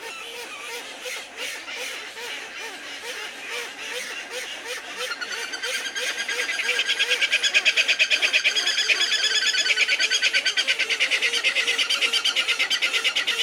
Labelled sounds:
Westland Petrel (Procellaria westlandica)